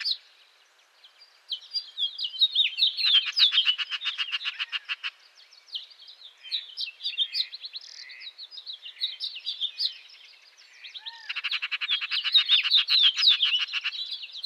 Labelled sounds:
Bullock's Oriole (Icterus bullockii)